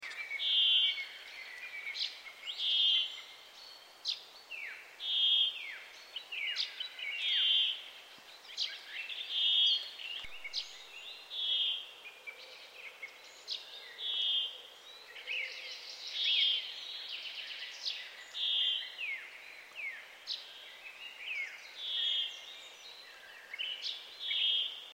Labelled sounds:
Brambling (Fringilla montifringilla)
- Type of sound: song
- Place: Gmina Czarna Białostocka, białostocki, Podlaskie Voivodeship, Poland
- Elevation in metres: 160
- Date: 2011-04-24 18:30
- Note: Lonely male on the edge of pine mire and birch wood. Cut in 10 sec